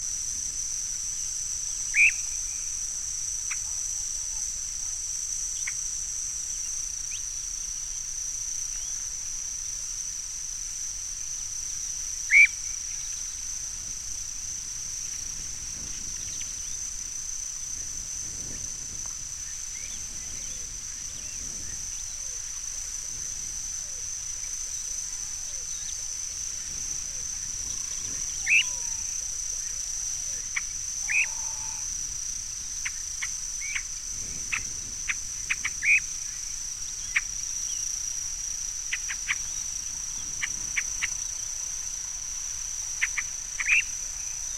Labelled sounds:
Streamer-tailed Tyrant (Gubernetes yetapa)
- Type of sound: call
- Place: Serra da Canastra, Minas Gerais, Brazil
- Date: 2004-08-02 16:15
- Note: ID certainty 100%. (Archiv. tape 329 side B track 3 seq. A)